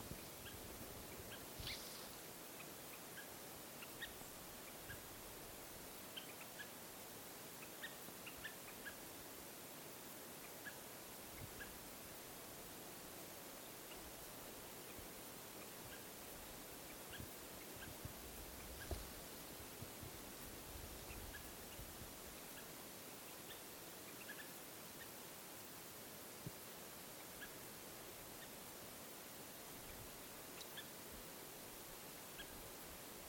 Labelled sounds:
Shear-tailed Grey Tyrant (Muscipipra vetula)
- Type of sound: call